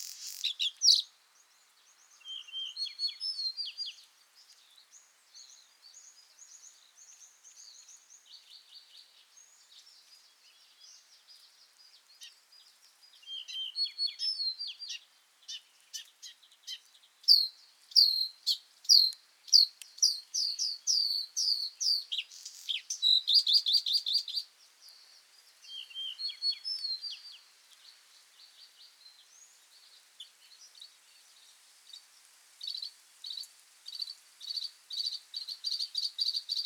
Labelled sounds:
Bluethroat (Luscinia svecica)
- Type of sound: song